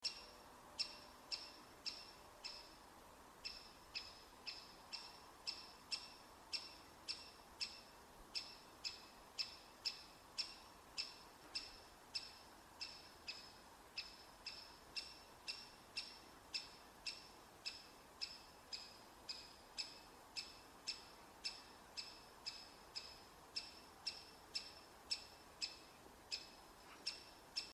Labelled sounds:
Great Spotted Woodpecker (Dendrocopos major)
- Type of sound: call
- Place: Königstuhl Heidelberg, Germany
- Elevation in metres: 550
- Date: 2018-12-30 10:54